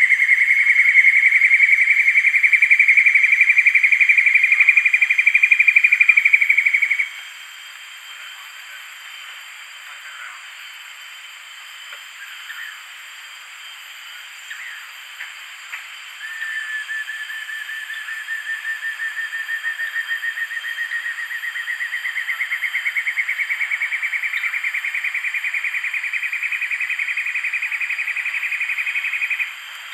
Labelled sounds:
Black-and-yellow Broadbill (Eurylaimus ochromalus)